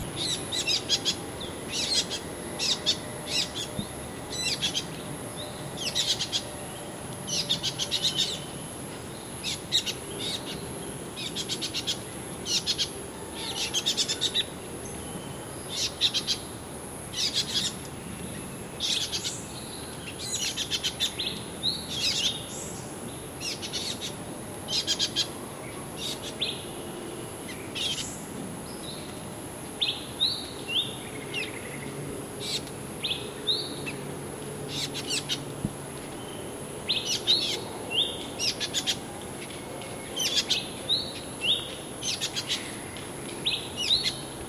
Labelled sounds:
Pin-striped Tit-Babbler (Mixornis gularis)
- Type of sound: begging call, call
- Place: Forest Research Institute Malaysia FRIM, Malaysia
- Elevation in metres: 260
- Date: 2015-08-02 18:00